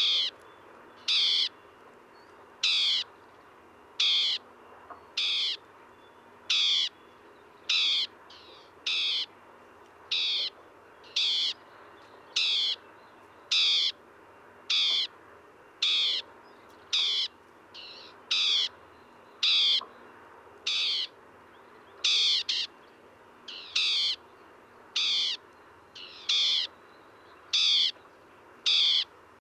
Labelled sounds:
Dartford Warbler (Curruca undata)
- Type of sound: call